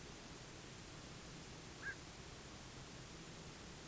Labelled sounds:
Black-crowned Night Heron (Nycticorax nycticorax)
- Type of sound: nocturnal flight call
- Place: EIN Alta Garrotxa - Cingles de Gitarriu, Spain
- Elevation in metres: 950
- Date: 2020-09-24 23:05
- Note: NFCGarrotxa2020. AM5. Recorded with Audiomoth+parabollic dish. No sound filtering or any other modifications. Habitat: Mountain pass in open mixed eurosiberian forest